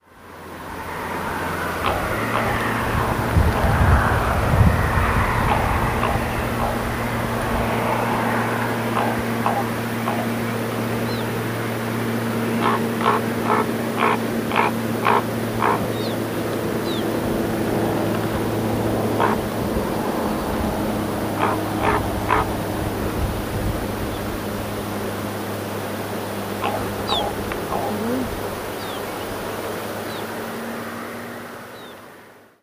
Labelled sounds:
Northern Raven (Corvus corax)
- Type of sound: call, song
- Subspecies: tibetanus
- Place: Yushu Zangzuzizhizhou, Qinghai Sheng, China
- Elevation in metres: 4200
- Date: 2018-09-28 10:30